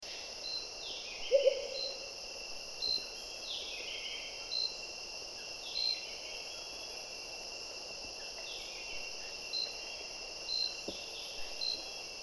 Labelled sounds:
Black-faced Coucal (Centropus melanops)
- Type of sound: song
- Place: Rajah Sikatuna NP, Bohol, Philippines
- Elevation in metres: 380
- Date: 2001-02-06 15:42